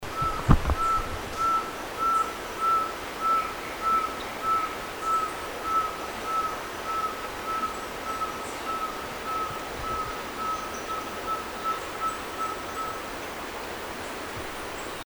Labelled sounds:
Cloud-forest Pygmy Owl (Glaucidium nubicola)
- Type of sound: song
- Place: Nariño: Río Ñambí, Colombia
- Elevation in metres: 1400
- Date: 2016-08-12 16:00
- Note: Unknown bird singing in primary forest close to Rio Ñambí Reserve's cabaña, on the pacific slope. The bird vocalised twice in the late evening and seemed to be on or close to the ground. Though it sounds like a quite distinctive song, I can't identify it, any comment is very welcome! thanks, Michele EDITED after ID by Diego Calderon